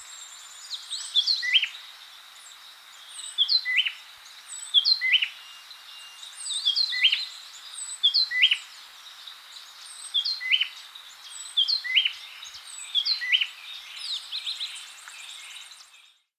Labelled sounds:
Grey-breasted Wood Wren (Henicorhina leucophrys)
- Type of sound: song